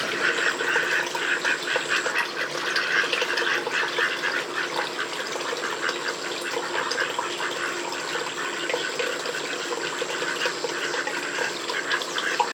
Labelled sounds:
Mallard (Anas platyrhynchos)
- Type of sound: call
- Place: Jiji Township, Taiwan
- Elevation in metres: 260
- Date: 2020-10-23 08:00